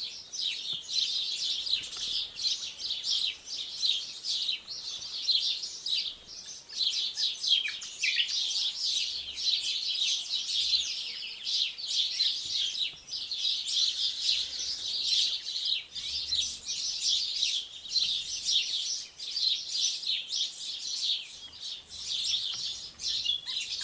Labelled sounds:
House Sparrow (Passer domesticus)